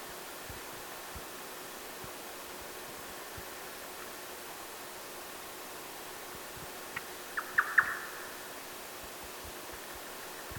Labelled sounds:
Grey Nightjar (Caprimulgus jotaka)
- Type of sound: song